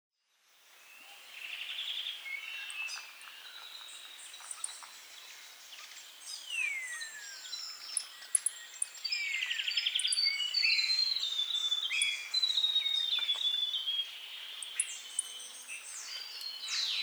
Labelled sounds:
Rifleman (Acanthisitta chloris)
- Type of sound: alarm call, begging call
- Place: Waipapa Ecological Area, Pureora Forest, North Island, New Zealand
- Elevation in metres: 300
- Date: 2016-11-22 08:00
- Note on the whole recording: Natural alarm calls from a pair as they carried food to a nest (the begging of young is audible at 0:23) in a hole about 2m up in trunk of native tree in understory of podocarp-dominated forest. Food appeared to be largely crane flies and other long-legged hymopterans, and the adults flitted their wings frequently